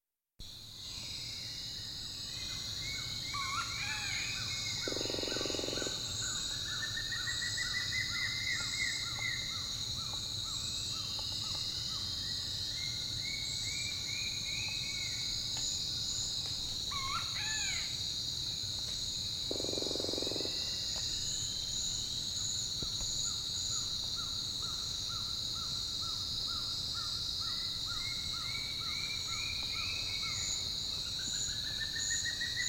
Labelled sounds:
Scaly-breasted Woodpecker (Celeus grammicus)
- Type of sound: song
- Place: Caquetá, Solano, PNN Chiribiquete, Río Mesay Puerto abeja, Colombia
- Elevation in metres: 350
- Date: 1999-01-06